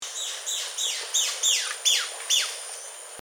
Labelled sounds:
Flame-crested Manakin (Heterocercus linteatus)
- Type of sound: call
- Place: Cristalino Jungle Lodge, MT, Brazil
- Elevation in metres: 250
- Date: 2009-10-05 11:00
- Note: calls during a flight display in which the male flew with slow, deep, butterfly-like wingbeats. First note or two cut off